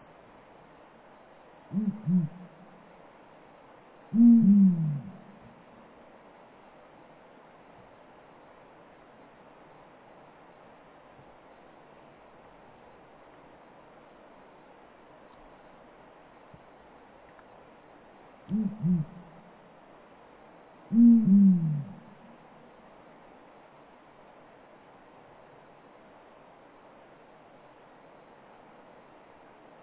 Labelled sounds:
Blakiston's Fish Owl (Bubo blakistoni)
- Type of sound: duet
- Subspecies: doerriesi
- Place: Margaritovo, Olginsky District, Primorsky Krai, Russian Federation
- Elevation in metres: 38
- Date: 2012-05-11 00:30